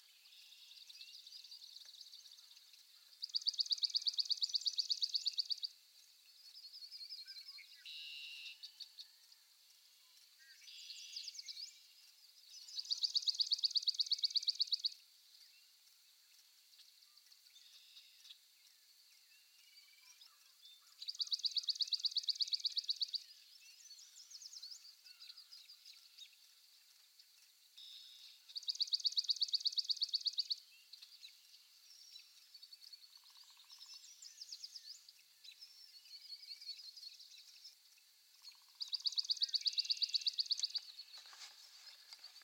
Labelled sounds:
Swamp Sparrow (Melospiza georgiana)
- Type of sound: call, song
- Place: Watts Flats WMA, Harmony Township (near Panama), Chautauqua County, New York, United States
- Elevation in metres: 440
- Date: 2019-05-01 06:30
- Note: 4db of amplification, high-pass filter used, intervals shortened